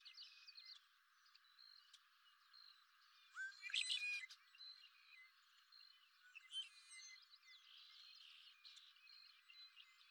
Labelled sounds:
Red-winged Blackbird (Agelaius phoeniceus)
- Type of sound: song
- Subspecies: sonoriensis
- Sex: male
- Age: adult
- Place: Privanzas Los Mochis Ahome, Sinaloa, Mexico
- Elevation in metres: 10
- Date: 2020-06-20 07:00